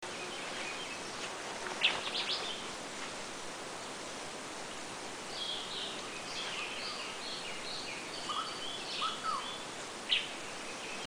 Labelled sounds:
Olivaceous Elaenia (Elaenia mesoleuca)
- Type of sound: song
- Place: Fazenda Santa Rita, Parque Nacional da Serra do Itajaí, Indaial, Santa Catarina, Brazil
- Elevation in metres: 750
- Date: 2009-11-24 08:30